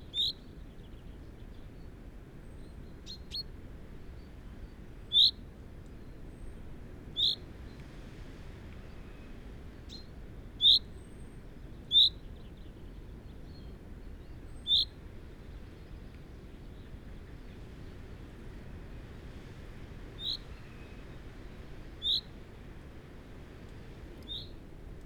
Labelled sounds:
Common Chaffinch (Fringilla coelebs)
- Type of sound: call